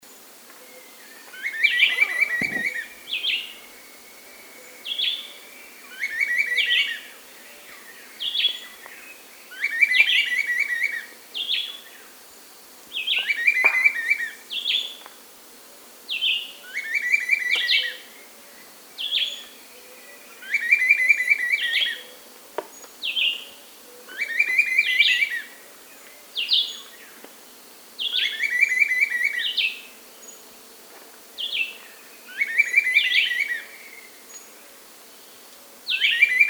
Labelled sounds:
Bright-rumped Attila (Attila spadiceus)
- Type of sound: call
- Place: Altos, Piaui, Brazil
- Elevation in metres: 220
- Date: 1998-03-08 09:55